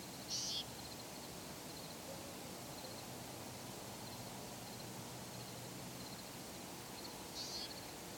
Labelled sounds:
Trumpeter Finch (Bucanetes githagineus)
- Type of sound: flight call, nocturnal flight call
- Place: Province de Boulemane, Fès-Meknès, Morocco
- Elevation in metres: 950
- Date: 2020-06-01 23:00